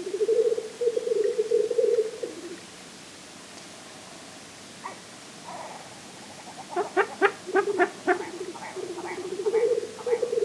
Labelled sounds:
Black Grouse (Lyrurus tetrix)
- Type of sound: song